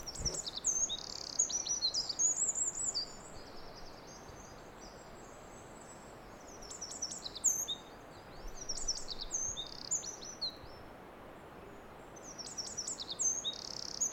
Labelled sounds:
Eurasian Wren (Troglodytes troglodytes)
- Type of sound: song
- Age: adult
- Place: Sierra de Béjar (near Béjar), Salamanca, Castile and León, Spain
- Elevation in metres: 1300
- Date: 2022-01-10 11:30
- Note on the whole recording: Se escuchan al menos dos